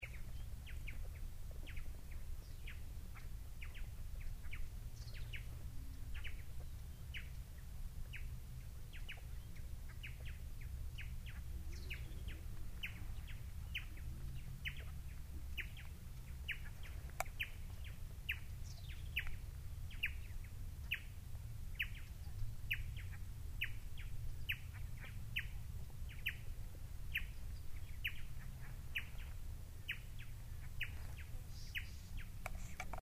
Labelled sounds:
Grey Wren-Warbler (Calamonastes simplex)
- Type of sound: song
- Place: Awash National Park, Ethiopia
- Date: 2009-10-14